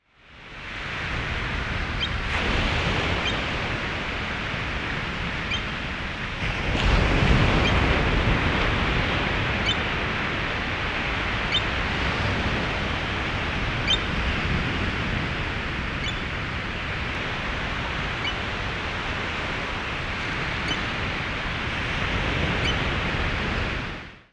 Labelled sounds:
Beach Stone-curlew (Esacus magnirostris)
- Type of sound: call
- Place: Eurimbula, Gladstone Regional, Queensland, Australia
- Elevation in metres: 10
- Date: 2018-09-09 07:30